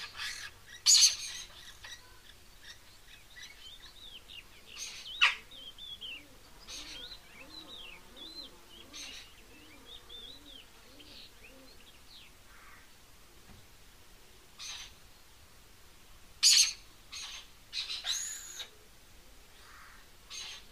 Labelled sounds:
Lesser Kestrel (Falco naumanni)